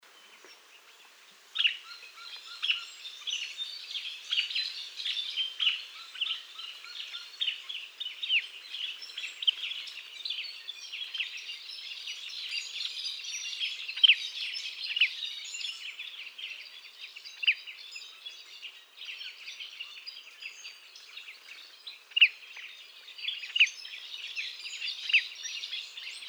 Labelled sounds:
Grey Silky-flycatcher (Ptiliogonys cinereus)
- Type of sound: call
- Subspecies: otofuscus
- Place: Arroyo La Aduana, Álamos, Sonora, Mexico
- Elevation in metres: 600
- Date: 2016-03-20 11:05
- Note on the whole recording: about ten birds feeding in a fruiting fig tree, wintering group (erratic/rare here)